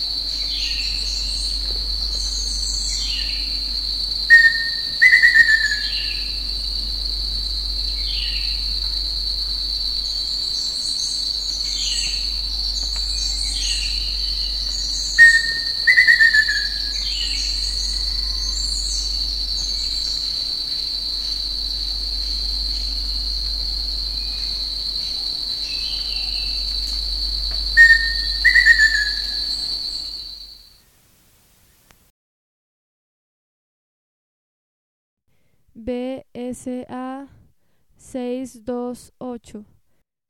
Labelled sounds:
Black-faced Antthrush (Formicarius analis)
- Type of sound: song